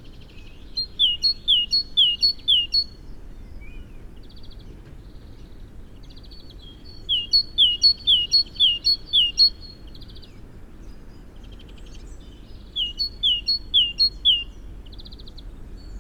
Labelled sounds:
Great Tit (Parus major)
- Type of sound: song